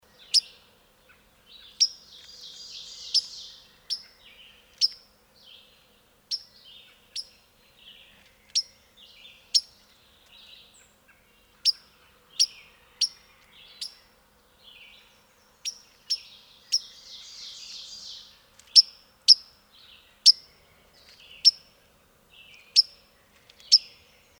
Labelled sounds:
White-throated Sparrow (Zonotrichia albicollis)
- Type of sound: call
- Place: Pondicherry Wildlife Refuge, Coos Co., New Hampshire, United States
- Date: 2010-05-24 06:30